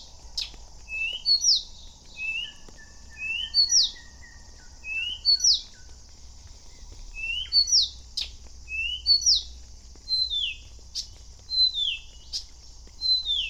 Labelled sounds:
Blyth's Reed Warbler (Acrocephalus dumetorum)
- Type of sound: song